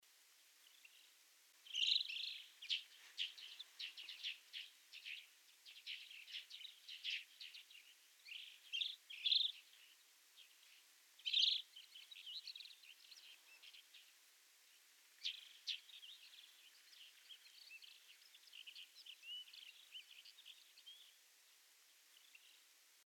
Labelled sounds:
Alpine Accentor (Prunella collaris)
- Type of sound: flight call
- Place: La Val·lota, Asturies, Spain
- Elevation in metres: 1700
- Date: 2021-02-28 10:30